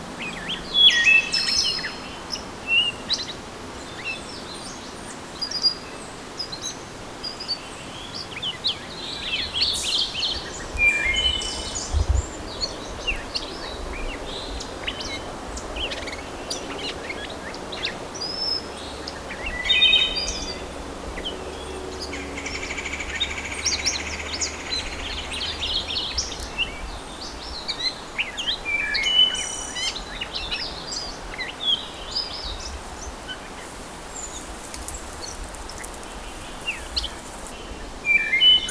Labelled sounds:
Grey Catbird (Dumetella carolinensis)
- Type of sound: song